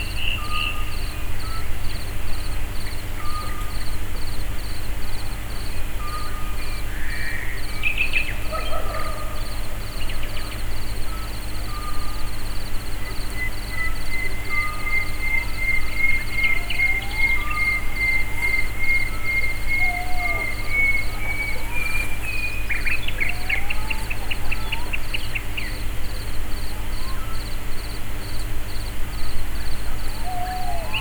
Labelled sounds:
Eurasian Scops Owl (Otus scops)
- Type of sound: alarm call, call, song
- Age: adult
- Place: Hotel El Horcajo (near Montecorto), Málaga, Andalusia, Spain
- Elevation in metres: 440
- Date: 2023-04-20 05:00
- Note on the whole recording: Droprig tied to tree overnight ab. 1.7 mtr above groundlevel. Strong excitementcalls from Little owl at 1:39